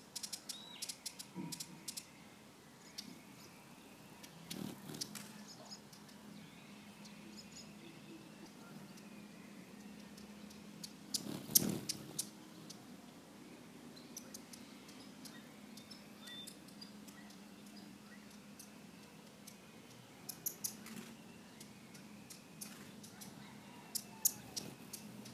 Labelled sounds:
Broad-billed Hummingbird (Cynanthus latirostris)